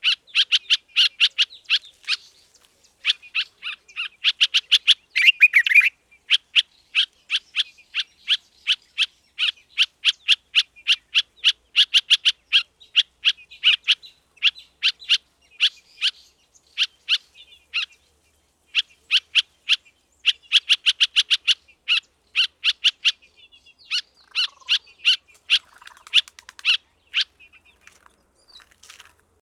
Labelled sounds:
Common Bulbul (Pycnonotus barbatus)